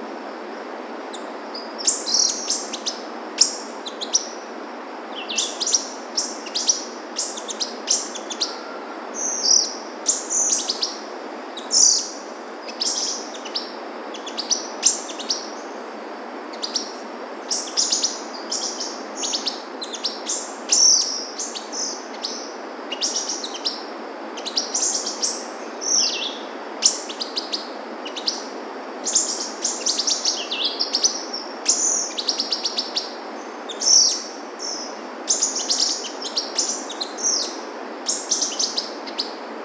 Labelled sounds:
Olive-green Tanager (Orthogonys chloricterus)